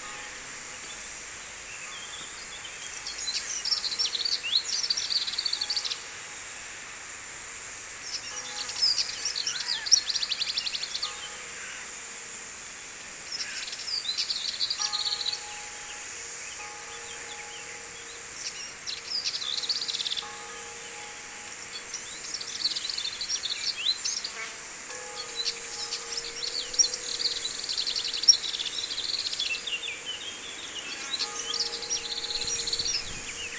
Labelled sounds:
Marmora's Warbler (Curruca sarda)
- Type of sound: song